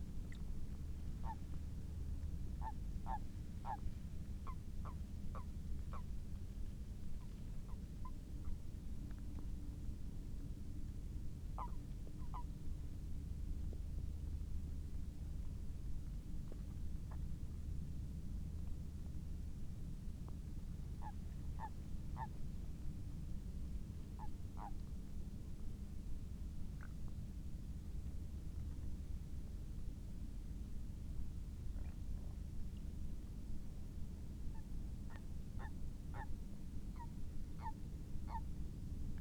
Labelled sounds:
Common Toad (Bufo bufo)
- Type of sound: advertisement call